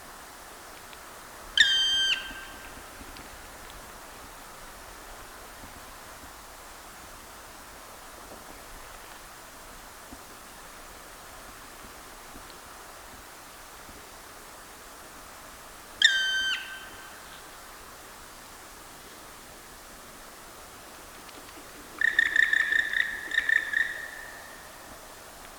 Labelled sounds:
Black Woodpecker (Dryocopus martius)